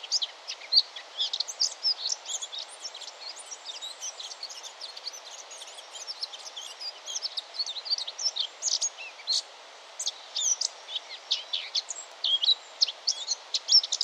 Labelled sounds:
Eurasian Blackcap (Sylvia atricapilla)
- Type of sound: song